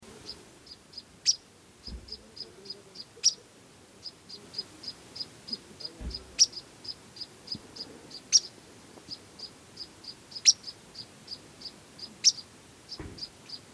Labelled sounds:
Fire-tailed Sunbird (Aethopyga ignicauda)
- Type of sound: call
- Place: Sela pass area, Arrunachal Pradesh, India
- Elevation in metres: 4000
- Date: 2019-04-25 06:30